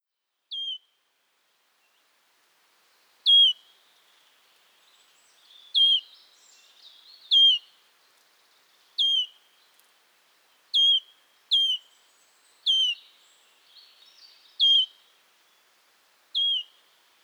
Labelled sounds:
Wood Warbler (Phylloscopus sibilatrix)
- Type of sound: alarm call, call
- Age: adult
- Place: Valmaotsa, Tartu, Tartu maakond, Estonia
- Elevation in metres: 40
- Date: 2021-06-16 10:00
- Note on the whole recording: Adult with food. HPF